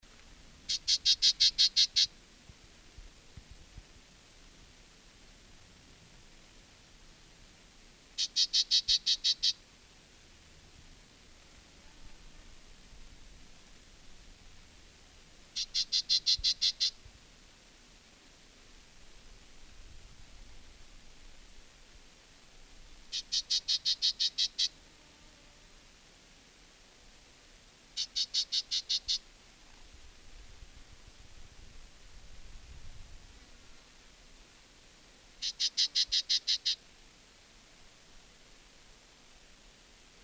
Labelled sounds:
Black-tailed Gnatcatcher (Polioptila melanura)
- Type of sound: call
- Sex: male
- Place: Mile Wide Road, Pima County, Arizona, United States
- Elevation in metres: 650
- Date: 2014-02-03 11:20
- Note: Chatter call given by nonbreeding-plumaged male foraging in mesquite and creosote